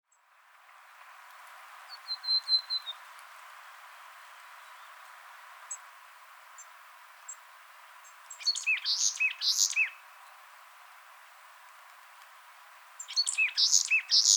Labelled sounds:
Willow Tit (Poecile montanus)
- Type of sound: call, song
- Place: Gmina Lipowiec Kościelny, Mława County, Masovian Voivodeship, Poland
- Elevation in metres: 160
- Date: 2014-03-11 11:30